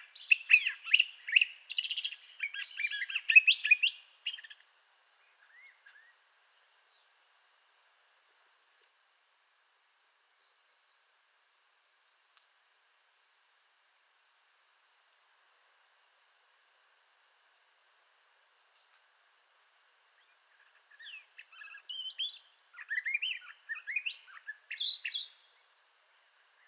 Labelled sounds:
Curve-billed Thrasher (Toxostoma curvirostre)